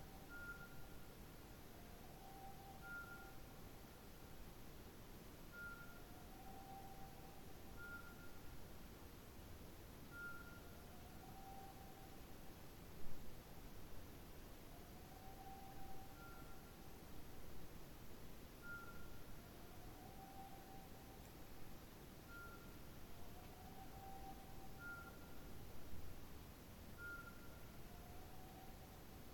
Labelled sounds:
Eurasian Pygmy Owl (Glaucidium passerinum)
- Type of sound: song